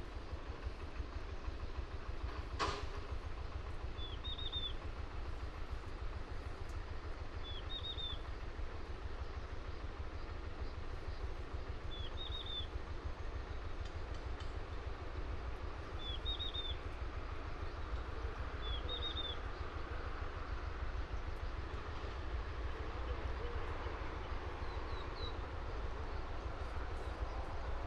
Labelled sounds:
Spectacled Fulvetta (Fulvetta ruficapilla)
- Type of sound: song